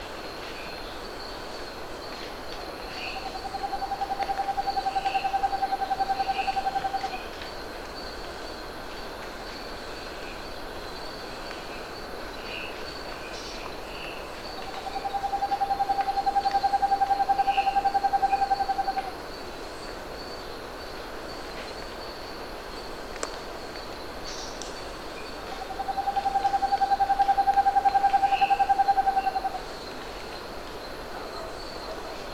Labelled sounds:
Black-capped Screech Owl (Megascops atricapilla)
- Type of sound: ID certainty 100%. (Archiv. tape 321 side B track 1 seq. A)